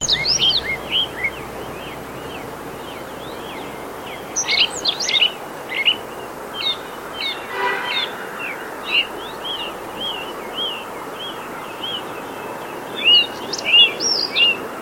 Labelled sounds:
White-collared Blackbird (Turdus albocinctus)
- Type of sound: song
- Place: Lulang, Xizang, China
- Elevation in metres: 2900
- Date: 2014-07-15 18:00